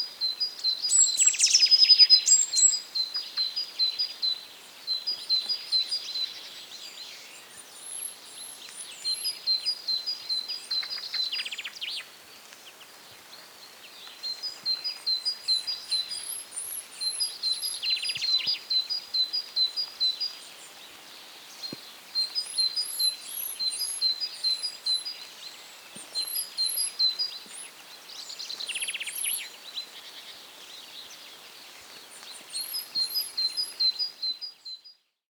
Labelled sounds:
Eurasian Blue Tit (Cyanistes caeruleus)